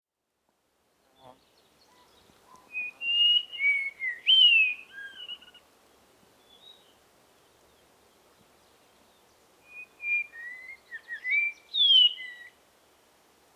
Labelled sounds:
White-throated Rock Thrush (Monticola gularis)
- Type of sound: song
- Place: Muchinka, Russian Federation
- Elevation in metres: 130
- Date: 2016-06-18 09:30